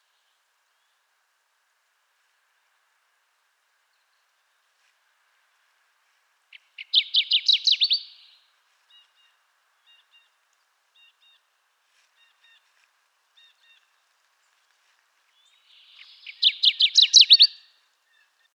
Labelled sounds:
Kirtland's Warbler (Setophaga kirtlandii)
- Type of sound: song